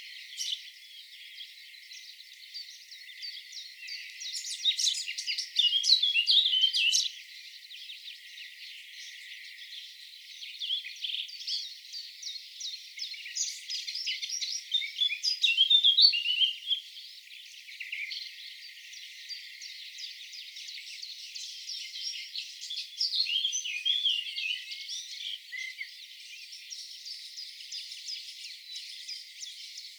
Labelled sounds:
Eurasian Blackcap (Sylvia atricapilla)
- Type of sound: song